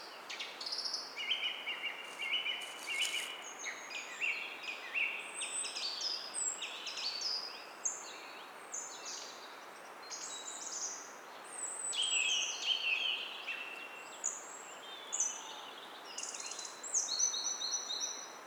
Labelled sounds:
Song Thrush (Turdus philomelos)
- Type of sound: song